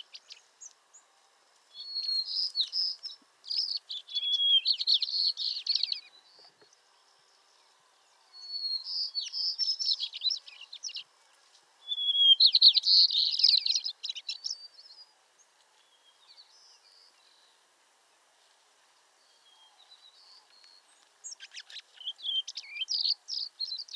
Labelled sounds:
White-crowned Sparrow (Zonotrichia leucophrys)